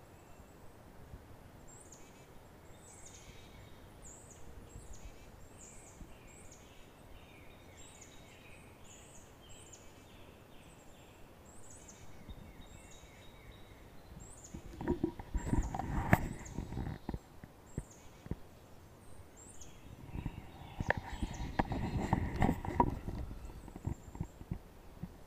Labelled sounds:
Tufted Titmouse (Baeolophus bicolor)
- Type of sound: call